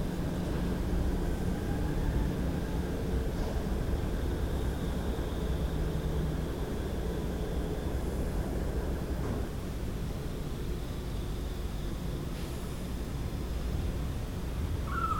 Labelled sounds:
Asian Barred Owlet (Glaucidium cuculoides)
- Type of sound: song